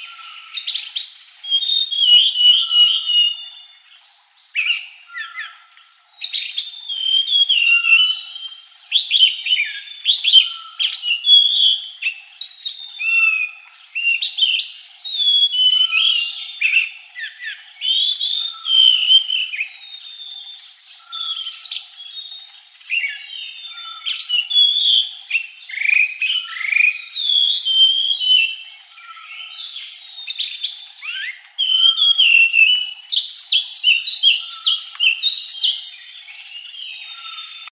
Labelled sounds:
White-tailed Flycatcher (Cyornis concretus)
- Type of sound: song